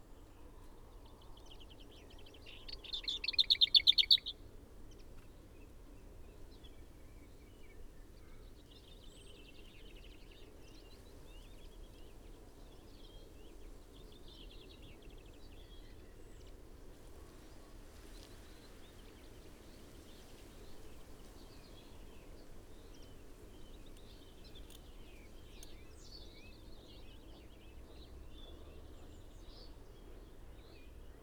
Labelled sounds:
Lesser Whitethroat (Curruca curruca)
- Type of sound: song
- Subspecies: curruca
- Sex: male
- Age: adult
- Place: Ryedale District (near Helperthorpe), North Yorkshire, England, United Kingdom
- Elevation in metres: 80
- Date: 2020-05-13 07:39